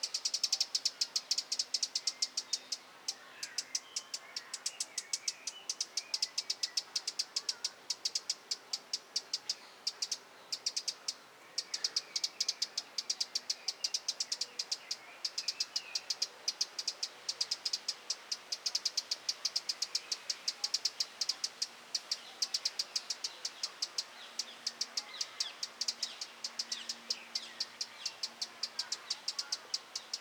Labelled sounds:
Eurasian Wren (Troglodytes troglodytes)
- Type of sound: call